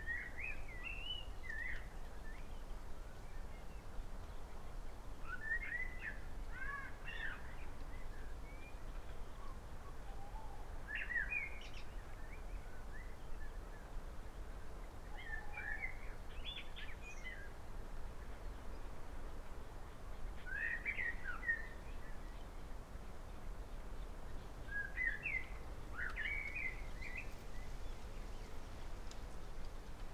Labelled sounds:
Common Blackbird (Turdus merula)
- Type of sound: song